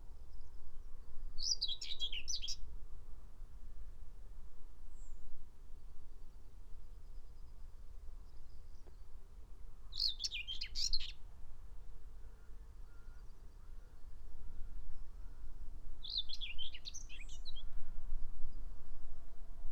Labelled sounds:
Common Whitethroat (Curruca communis)
- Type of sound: song